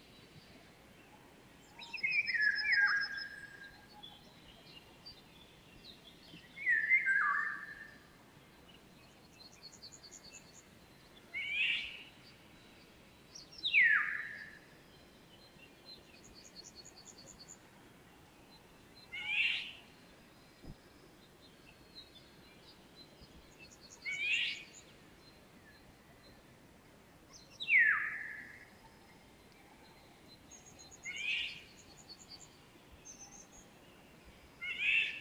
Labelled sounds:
Eurasian Golden Oriole (Oriolus oriolus)
- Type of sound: call